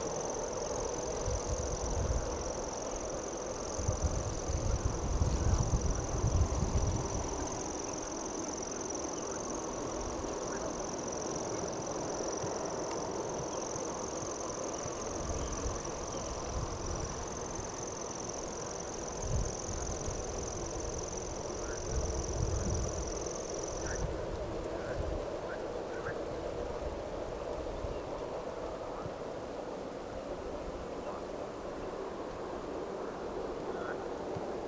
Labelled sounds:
Common Grasshopper Warbler (Locustella naevia)
- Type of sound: song